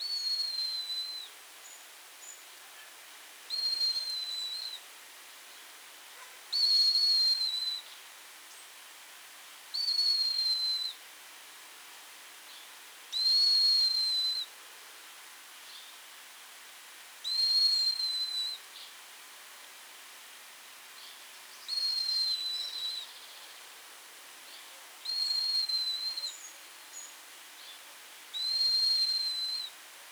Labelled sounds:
Patagonian Tyrant (Colorhamphus parvirostris)
- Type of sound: call